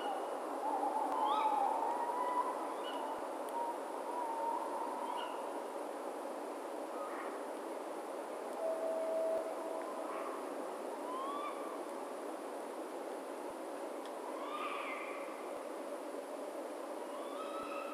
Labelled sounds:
Tawny Owl (Strix aluco)